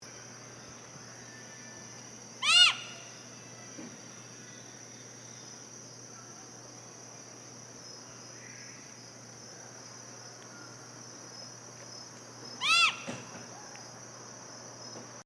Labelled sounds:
Stygian Owl (Asio stygius)
- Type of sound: call
- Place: Vinales Valley National Park, Viñales, Pinar del Río, Cuba
- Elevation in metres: 140
- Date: 2014-12-21 20:00
- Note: Location approximate, but recorded in Hotel Los Jazmines carpark. The owl was heard giving this same call from a distance, playing a recording caused it to come in closer and be seen. Sat in the top of a large tree for 10+ minutes, periodically giving this same call in different numbers of repetitions. Recording filtered to remove very high and low frequency background noise (primarily road noise)